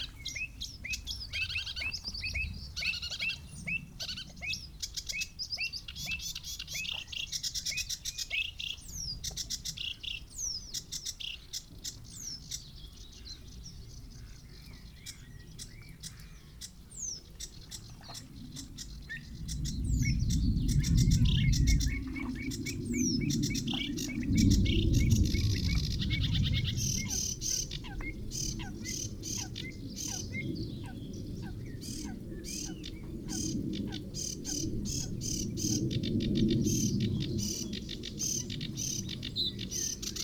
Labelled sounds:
Pied Avocet (Recurvirostra avosetta)
- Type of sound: call, flight call
- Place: Great Britain, Norfolk, England, United Kingdom
- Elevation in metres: 0
- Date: 2022-05-03 10:00